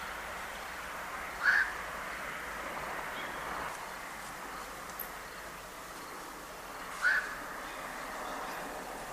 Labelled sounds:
Black-crowned Night Heron (Nycticorax nycticorax)
- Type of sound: nocturnal flight call
- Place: Arrondissement de Mende (near Nasbinals), Lozère, Occitanie, France
- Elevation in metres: 1200
- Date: 2021-07-23 06:00